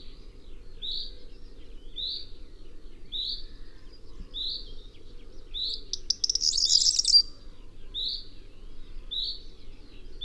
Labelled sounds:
Corn Bunting (Emberiza calandra)
- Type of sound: song